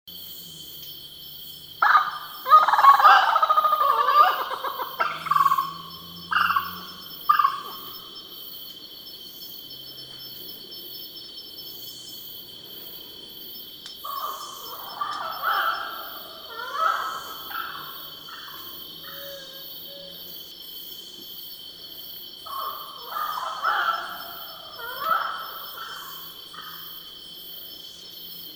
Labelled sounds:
Orange-footed Scrubfowl (Megapodius reinwardt)
- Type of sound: call
- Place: Lake Eacham, Atherton Tableland Qld, Australia
- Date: 2011-12-21 22:35